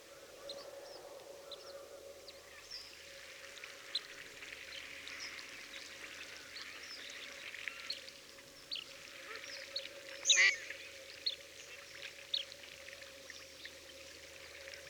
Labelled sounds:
Kentish Plover (Charadrius alexandrinus)
- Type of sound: flight call
- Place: Durgun, Khovd, Mongolia
- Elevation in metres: 1200
- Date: 2022-09-03 09:00